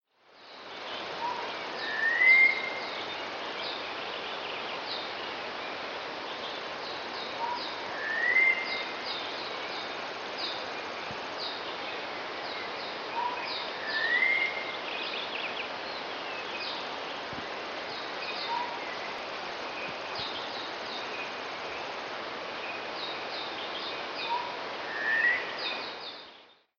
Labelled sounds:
Black-fronted Bushshrike (Chlorophoneus nigrifrons)
- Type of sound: duet, song
- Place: Makurupini Forest, adjacent to Buzi River, nr Chipinge, Manica Province, Zimbabwe
- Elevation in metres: 340
- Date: 1993-01-12 10:30
- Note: Pair duetting from tall trees near margin of lowland evergreen forest, adjacent to subsistence cultivation, close to strong-flowing Buzi River. Four brief duet phrases, comprising first a short, whistled note, followed by an ascending, longer, nasal note, increasing slightly in volume . Original analogue recording converted to digital. Recording modified slightly, using high pass and low pass filtering, as well as slight amplification